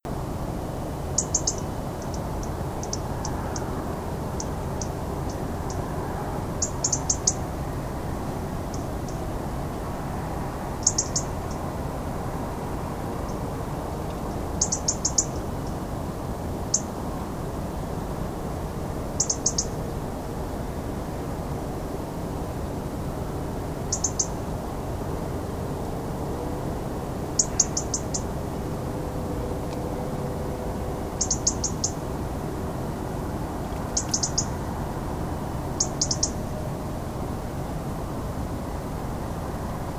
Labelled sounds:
European Robin (Erithacus rubecula)
- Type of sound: "tik" call, call
- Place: Lège-Cap-Ferret, Gironde, Nouvelle-Aquitaine, France
- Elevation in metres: 10
- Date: 2019-10-21 09:00